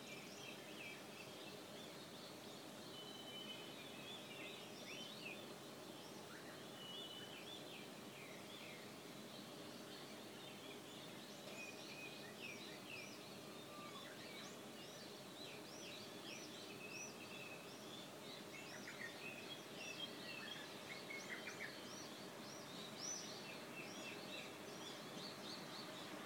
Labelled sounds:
Lesser Cuckoo (Cuculus poliocephalus)
- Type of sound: song